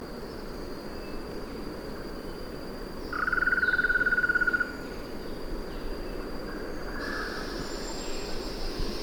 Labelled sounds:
Golden-naped Barbet (Psilopogon pulcherrimus)
- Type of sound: call
- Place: Mount Kinabalu, Sabah, Borneo, Malaysia
- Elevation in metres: 1900
- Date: 2014-08-15 09:08
- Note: Bird not seen, taken from somewhere around the Bukit Ular or Bukit Burung trails